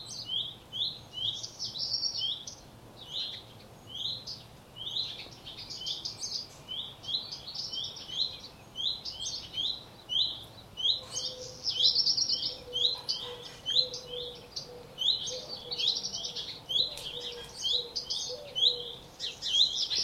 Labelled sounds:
Common Redstart (Phoenicurus phoenicurus)